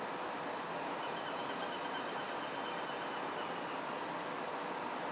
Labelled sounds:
Black-tailed Godwit (Limosa limosa)
- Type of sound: nocturnal flight call, song
- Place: Arrondissement de Tours (near Saint-Pierre-des-Corps), Indre-et-Loire, Centre-Val de Loire, France
- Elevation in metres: 50
- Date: 2024-03-03 00:17